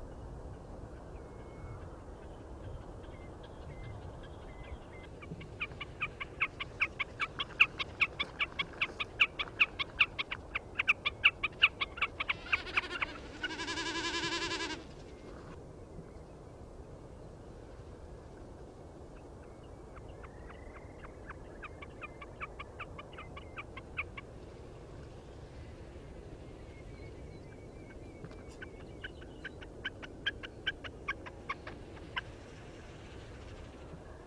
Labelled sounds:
Common Snipe (Gallinago gallinago)